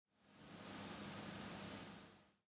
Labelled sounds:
European Robin (Erithacus rubecula)
- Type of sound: nocturnal flight call
- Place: Cordes-sur-Ciel, Tarn, Occitanie, France
- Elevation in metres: 280
- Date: 2022-09-11 01:55